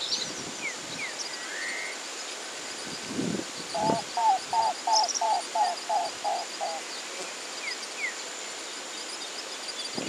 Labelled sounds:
Dark-billed Cuckoo (Coccyzus melacoryphus)
- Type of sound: song